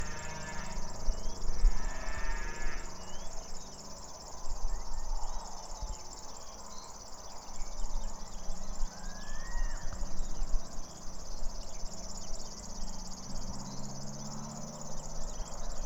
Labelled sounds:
River Warbler (Locustella fluviatilis)
- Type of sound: song
- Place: Ledskär, Tierp Municipality, Uppsala län, Sweden
- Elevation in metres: 0
- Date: 2017-06-26 12:25
- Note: Atypical song similar to Grashopper warbler. Sitting close to the ground in shrub close to a dike. Recorded with handheld Olympus LS-P2 from 7m away